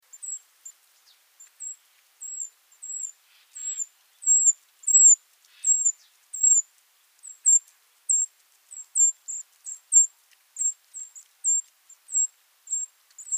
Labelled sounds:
Eurasian Treecreeper (Certhia familiaris)
- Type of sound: call
- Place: Vistula River, Warsaw, Poland
- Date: 2009-11-29 13:00
- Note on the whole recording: conflict call among two birds